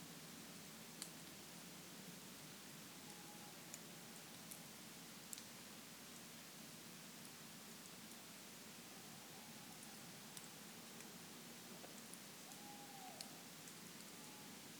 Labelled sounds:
Tawny Owl (Strix aluco)
- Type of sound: song